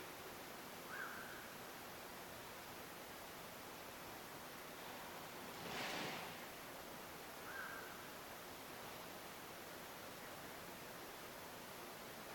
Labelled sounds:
Black-crowned Night Heron (Nycticorax nycticorax)
- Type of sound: nocturnal flight call